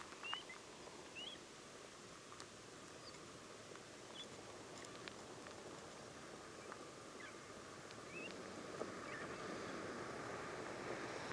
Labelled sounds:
Pacific Golden Plover (Pluvialis fulva)
- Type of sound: flight call
- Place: Zereg, Khovd, Mongolia
- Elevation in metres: 1100
- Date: 2022-09-04 08:30